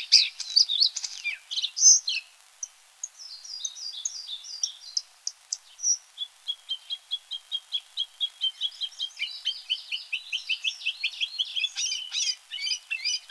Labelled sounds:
Bluethroat (Luscinia svecica)
- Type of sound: song